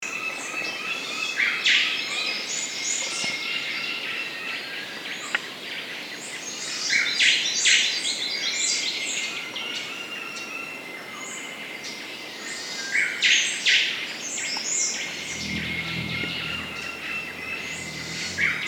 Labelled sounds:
Regent Whistler (Pachycephala schlegelii)
- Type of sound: call
- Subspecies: schlegelii
- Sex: male
- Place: Arfak Mountain Trek, near Mokwan Village, West Papua >1800m (approx), Indonesia
- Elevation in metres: 2000
- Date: 2013-08-06 05:49